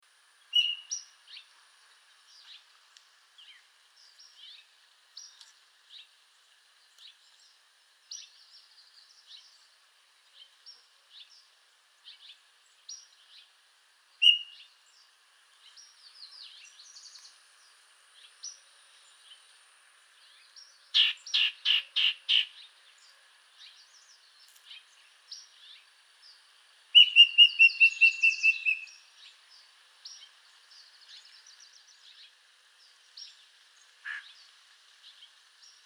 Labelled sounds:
Yellow-breasted Chat (Icteria virens)
- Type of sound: song
- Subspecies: auricollis
- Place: San Bernardino National Wildlife Refuge, Cochise County, Arizona, United States
- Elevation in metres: 1100
- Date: 2022-05-23 12:22